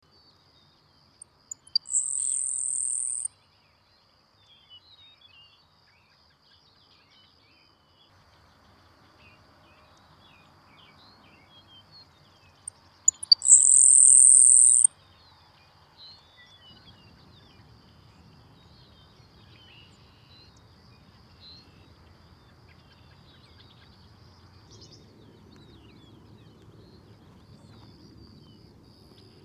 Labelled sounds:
Grasshopper Sparrow (Ammodramus savannarum)
- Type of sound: song
- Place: Robinsonville, Tunica County, Mississippi, United States
- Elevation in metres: 60
- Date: 2016-04-23 10:00
- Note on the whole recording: Bird heard singing in response to a cold playback use. bird was eventually located in a ag field adjacent to a ditch line. bird allowed for an approach and continued to sing and display